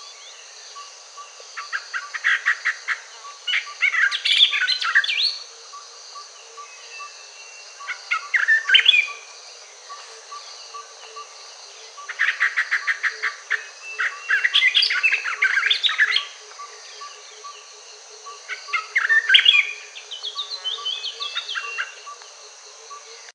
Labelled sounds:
Little Greenbul (Eurillas virens)
- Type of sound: song